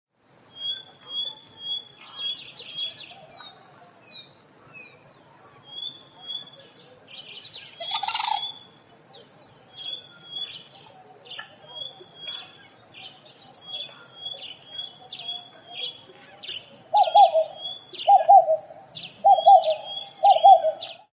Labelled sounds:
Western Black-headed Batis (Batis erlangeri)
- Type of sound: song
- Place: Gibe Gorge, Ethiopia
- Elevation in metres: 1100
- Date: 2011-02-21 08:30